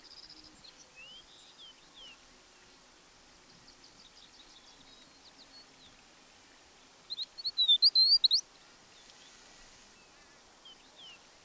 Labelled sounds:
Smith's Longspur (Calcarius pictus)
- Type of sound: song